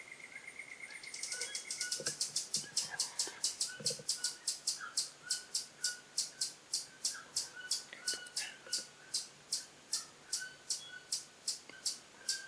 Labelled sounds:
Fork-tailed Woodnymph (Thalurania furcata)
- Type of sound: call
- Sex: female
- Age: adult
- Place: Sinop, Cascalheiras - Mato Grosso, Brazil
- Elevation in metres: 340
- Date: 2022-09-18 9:10
- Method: in the hand